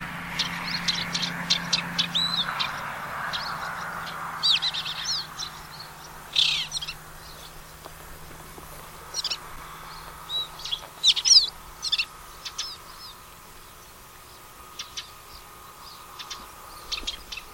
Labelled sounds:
Ground Tit (Pseudopodoces humilis)
- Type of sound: call
- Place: Koko Nur, QingHai Lake, Qinghai province, China
- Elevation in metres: 3200
- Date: 2014-07-02 09:00